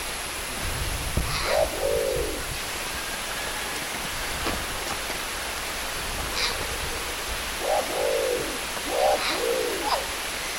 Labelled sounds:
Green Imperial Pigeon (Ducula aenea)
- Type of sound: call
- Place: Sabang, Palawan, Philippines
- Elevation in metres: 110
- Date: 2015-01-28 10:30